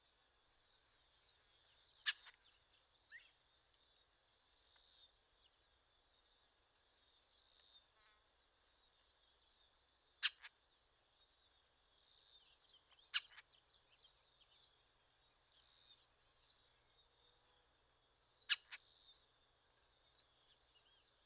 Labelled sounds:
Velasquez's Woodpecker (Melanerpes santacruzi)
- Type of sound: call
- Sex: female
- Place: Anton Lizzardo, Alvarado, Veracruz, Mexico
- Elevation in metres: 40
- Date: 2020-08-25 19:30
- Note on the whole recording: wildtronics mono amplified Tascam Dr05 Audacity normalized -10 db